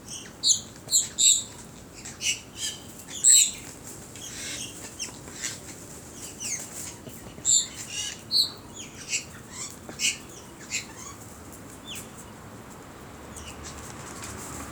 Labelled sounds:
Australian White Ibis (Threskiornis molucca)
- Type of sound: call